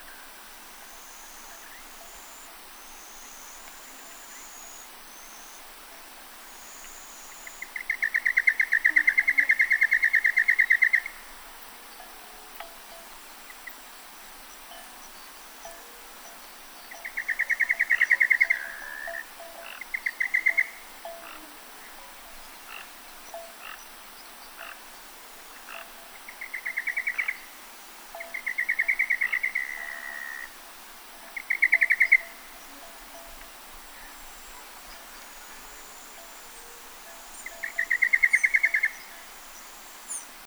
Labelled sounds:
Least Nighthawk (Chordeiles pusillus)
- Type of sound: canto de voo